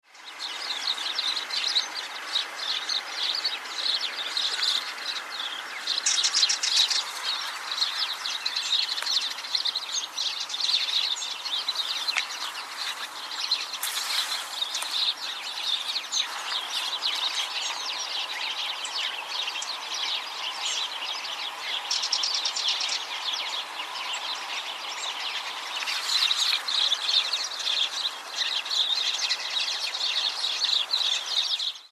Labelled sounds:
House Sparrow (Passer domesticus)
- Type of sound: call
- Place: Sítio de Cabanas, São Vicente, Braga, Braga, Portugal
- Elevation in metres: 150
- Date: 2020-11-21 11:57